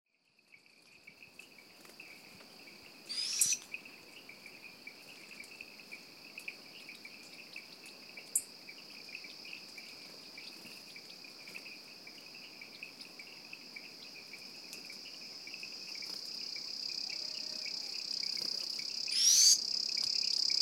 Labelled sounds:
White-banded Tyrannulet (Mecocerculus stictopterus)
- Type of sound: call
- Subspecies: stictopterus
- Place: Lagunas de Manú, Saraguro, Loja, Ecuador
- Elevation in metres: 3400
- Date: 2013-11-07 17:30